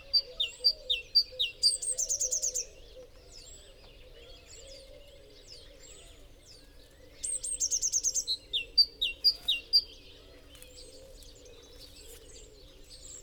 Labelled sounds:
Eurasian Blue Tit (Cyanistes caeruleus)